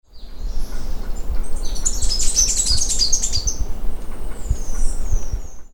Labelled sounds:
Black-eared Hemispingus (Sphenopsis melanotis)
- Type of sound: song
- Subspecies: castaneicollis
- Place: Capiri, Marcapata, Cusco, Peru
- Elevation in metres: 1900
- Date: 2008-06-03 06:40